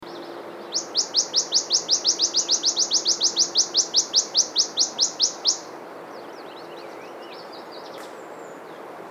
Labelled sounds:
Chinese Leaf Warbler (Phylloscopus yunnanensis)
- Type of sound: call
- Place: Lama Monastery, nr Wolong, Sichuan, China
- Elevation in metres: 2500
- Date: 2013-05-29 15:00
- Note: This is a call series quite often heard in this location that could only have been given by Chinese Leaf Warbler (common here). Compare with XC130245 which is similar but a shorter phrase. [Location was near a temple and the exact location is not clear]